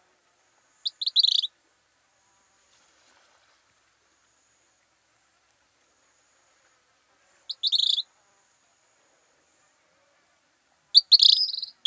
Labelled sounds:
Grey Kingbird (Tyrannus dominicensis)